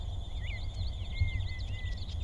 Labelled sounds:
Red-winged Tinamou (Rhynchotus rufescens)
- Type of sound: song
- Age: adult
- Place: Ubajay, Departamento Colón, Entre Ríos, Argentina
- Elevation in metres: 30
- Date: 2020-10-07 07:00